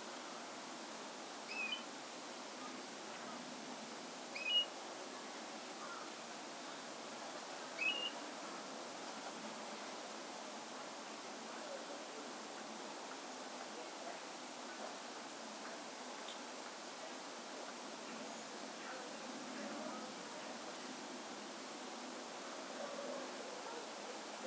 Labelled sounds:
European Golden Plover (Pluvialis apricaria)